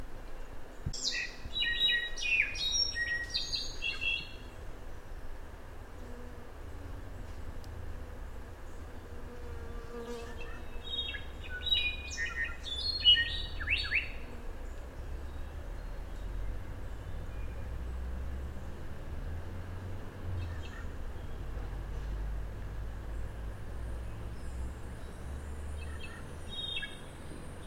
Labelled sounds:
Slate-colored Solitaire (Myadestes unicolor)
- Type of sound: song
- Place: Mexico, Oaxaca, Road 175 Km 90- 80
- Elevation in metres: 2600
- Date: 2017-01-17 15:00